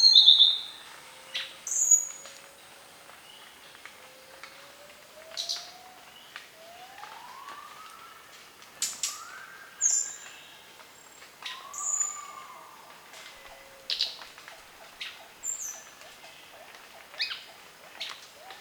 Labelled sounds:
Indochinese Blue Flycatcher (Cyornis sumatrensis)